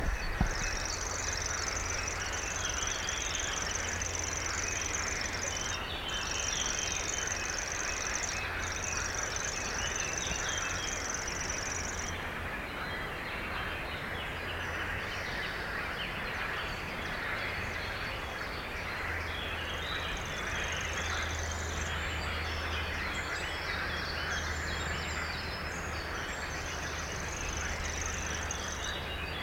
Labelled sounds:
Common Grasshopper Warbler (Locustella naevia)
- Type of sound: song
- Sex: male
- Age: adult
- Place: Ramier des berges de Garonne (near Portet-sur-Garonne), Haute-Garonne, Occitanie, France
- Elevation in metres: 150
- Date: 2024-04-14 09:00